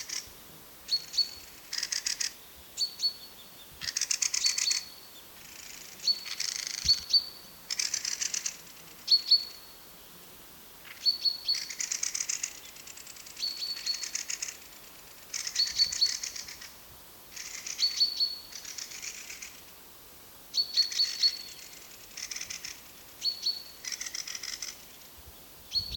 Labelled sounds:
Mistle Thrush (Turdus viscivorus)
- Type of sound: alarm call